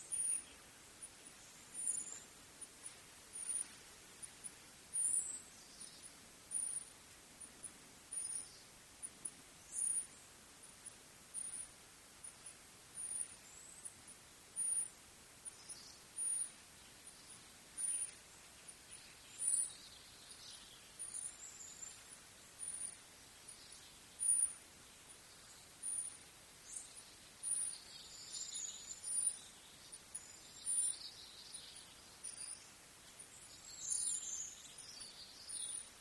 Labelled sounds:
Bornean Stubtail (Urosphena whiteheadi)
- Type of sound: song